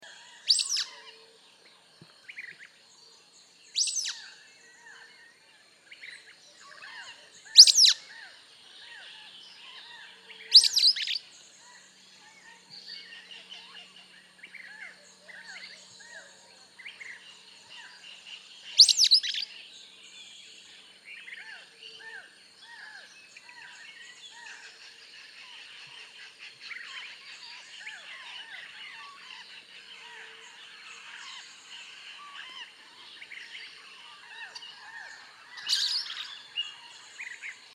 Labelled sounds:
Sulphur-bellied Flycatcher (Myiodynastes luteiventris)
- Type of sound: call, dawn song
- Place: Arroyo Mentidero y Rio Cuchujaqui, Sonora, Mexico
- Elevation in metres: 200
- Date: 2019-07-28 05:23
- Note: after main dawn song, calls and a little more dawn song